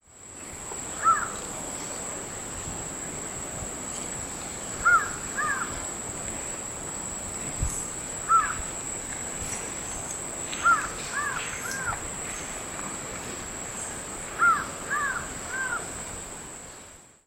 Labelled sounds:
Northern Slaty Antshrike (Thamnophilus punctatus)
- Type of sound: call
- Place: Rio Grande forest reserve, Bolívar, Venezuela
- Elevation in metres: 160
- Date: 2010-12-01 00:00